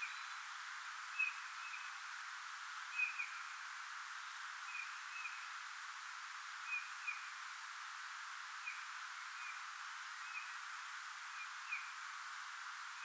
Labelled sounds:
Eurasian Bullfinch (Pyrrhula pyrrhula)